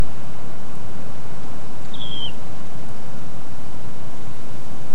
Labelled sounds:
Dunlin (Calidris alpina)
- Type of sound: nocturnal flight call
- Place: Derrynafinnia, County Cork, Ireland
- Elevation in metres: 0
- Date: 2021-07-06 00:00